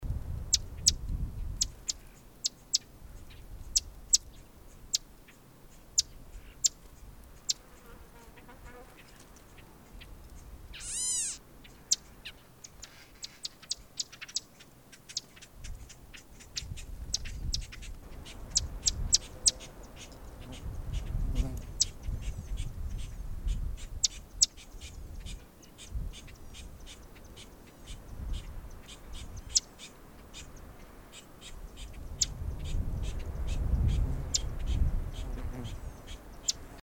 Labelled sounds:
Verdin (Auriparus flaviceps)
- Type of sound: call
- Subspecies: acaciarum
- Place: Punta Estrella, Baja California, Mexico
- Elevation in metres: 0
- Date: 2008-05-08
- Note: calls of juvenile; lots of Cactus Wren chuck calls in the background